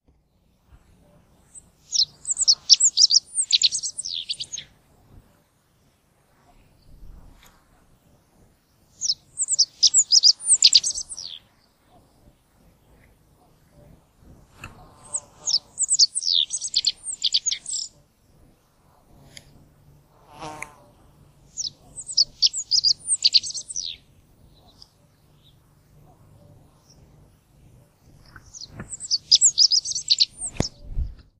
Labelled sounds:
Godlewski's Bunting (Emberiza godlewskii)
- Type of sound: song
- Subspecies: khamensis
- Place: Kanda Shan Pass, Qinghai, China
- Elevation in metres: 4300
- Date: 2013-06-21 09:30